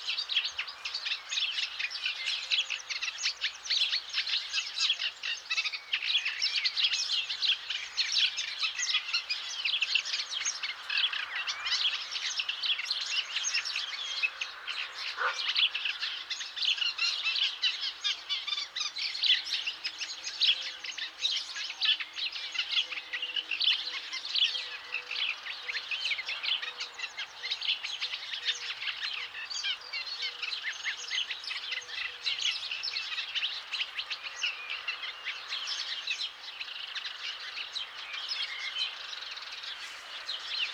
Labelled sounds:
Eurasian Reed Warbler (Acrocephalus scirpaceus)
- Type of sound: song